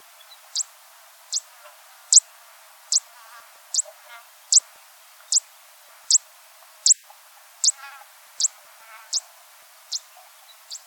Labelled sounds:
Zitting Cisticola (Cisticola juncidis)
- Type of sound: flight call
- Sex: male
- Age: adult
- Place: City of Matlosana (near Buffelsvallei), Southern DC, North West, South Africa
- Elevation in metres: 1400
- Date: 2021-01-10 15:00
- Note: Calling from open grassy area